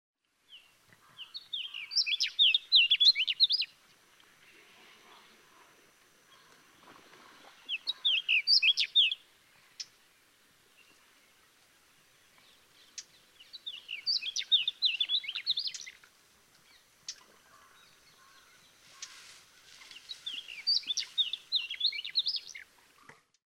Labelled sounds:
Pied Bush Chat (Saxicola caprata)
- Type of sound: song
- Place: Keoladeo National Park, Bharatpur, Rajasthan, India
- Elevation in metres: 170
- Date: 2019-02-19 15:00